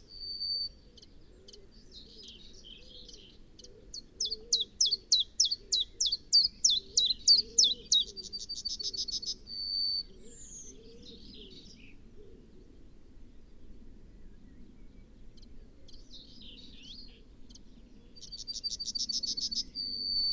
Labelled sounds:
Common Chiffchaff (Phylloscopus collybita)
- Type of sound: call